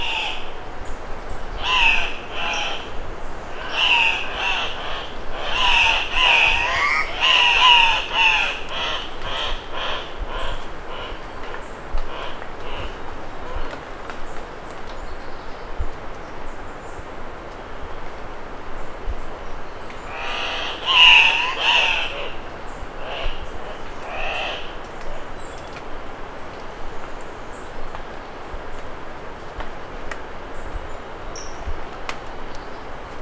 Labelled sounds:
Andean Cock-of-the-rock (Rupicola peruvianus)
- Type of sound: call
- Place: Paz de las Aves, Pichincha, Ecuador
- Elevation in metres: 1800
- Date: 2023-11-13 06:44